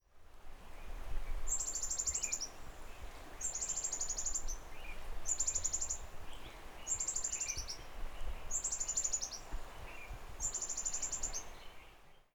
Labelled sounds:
Crimson Sunbird (Aethopyga siparaja)
- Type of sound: call
- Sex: male
- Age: adult
- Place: Bhalukpong, Assam, India
- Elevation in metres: 150
- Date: 2020-02-19 15:30
- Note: Open forest, scrub